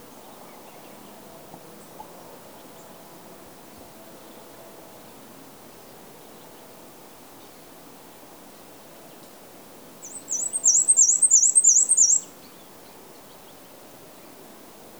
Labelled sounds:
Black-and-white Warbler (Mniotilta varia)
- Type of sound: song